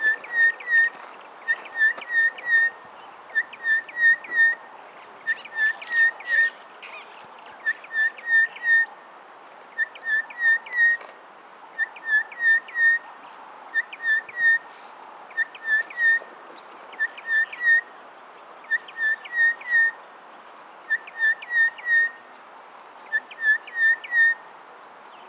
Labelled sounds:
Orange-breasted Bushshrike (Chlorophoneus sulfureopectus)
- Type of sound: song
- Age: adult
- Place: Mpala Research Centre Campsite, Laikipia County, Kenya
- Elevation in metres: 1700
- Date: 2022-08-19 09:30